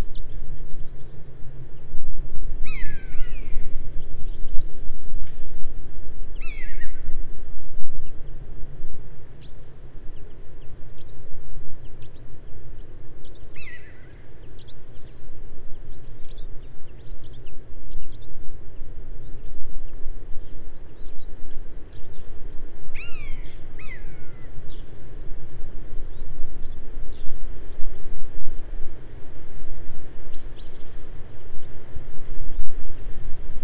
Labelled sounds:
Common Buzzard (Buteo buteo)